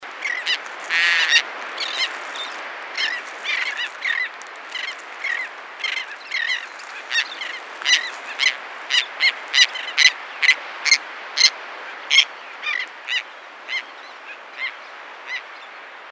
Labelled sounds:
Royal Tern (Thalasseus maximus)
- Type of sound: call
- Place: Broussard Beach, Cameron, Louisiana, United States
- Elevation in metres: 0
- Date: 2015-04-20 19:00
- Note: Calls from a flock of about 10 birds as they flew at my approach from a roost on beach